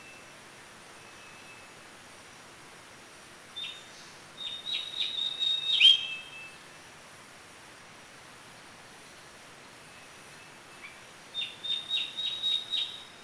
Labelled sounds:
Yellow-bibbed Lory (Lorius chlorocercus)
- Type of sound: call